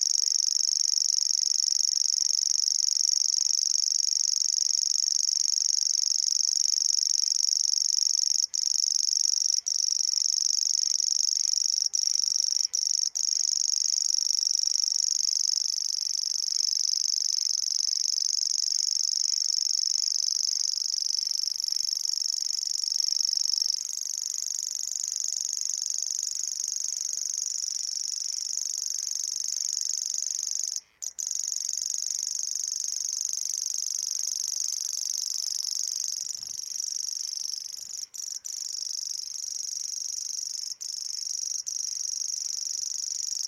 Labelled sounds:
Common Grasshopper Warbler (Locustella naevia)
- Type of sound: song